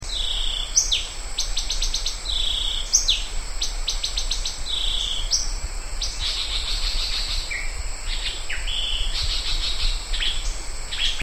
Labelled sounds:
Yellow-breasted Boatbill (Machaerirhynchus flaviventer)
- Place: Waigeo, Raja Ampat Islands, West Papua, Indonesia
- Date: 2009-07-05